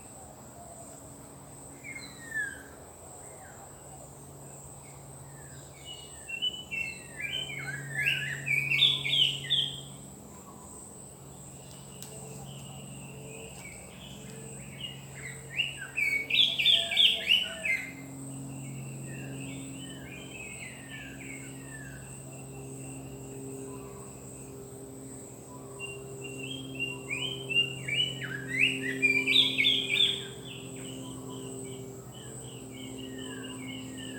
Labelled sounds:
Grey Whistler (Pachycephala simplex)
- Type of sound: song